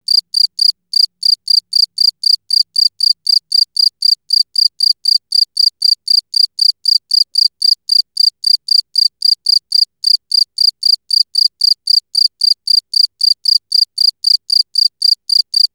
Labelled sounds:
Field Cricket (Gryllus campestris)
- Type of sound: calling song
- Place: Baarn, Lage Vuursche, De Stulp, Netherlands
- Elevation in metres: 10
- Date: 1993-05-27